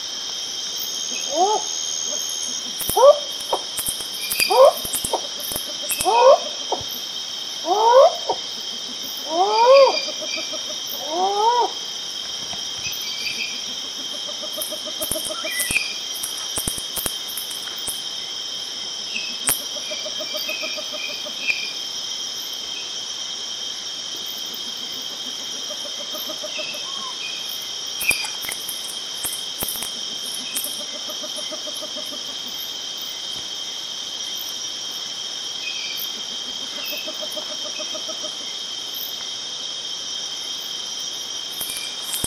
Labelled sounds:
Black-banded Owl (Strix huhula)
- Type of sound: call, song
- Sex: female, male
- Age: adult
- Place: Nerópolis, Goiás-Fundação Paulo de Tarso, Brazil
- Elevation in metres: 850
- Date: 2020-05-22 18:20